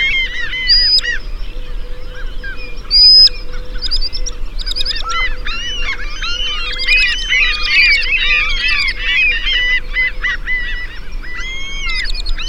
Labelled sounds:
Common Sandpiper (Actitis hypoleucos)